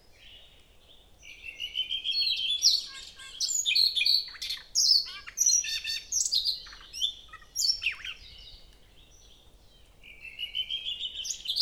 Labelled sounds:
Siberian Rubythroat (Calliope calliope)
- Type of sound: song